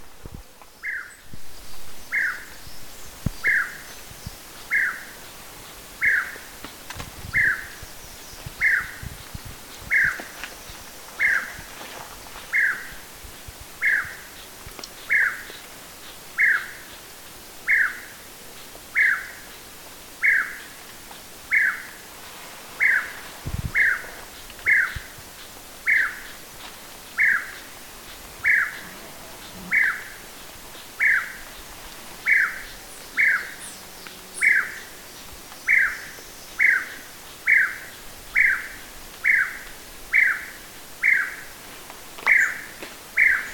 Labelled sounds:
Tawny-breasted Tinamou (Nothocercus julius)
- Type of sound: song
- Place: RNN El Loro Orejiamarillo, Jardin, Antioquia, Colombia
- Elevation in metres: 2000
- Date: 2018-08-30 08:00